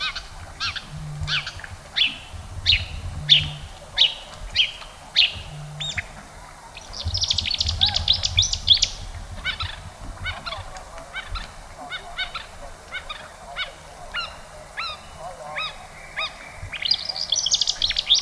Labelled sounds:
Marsh Warbler (Acrocephalus palustris)
- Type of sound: song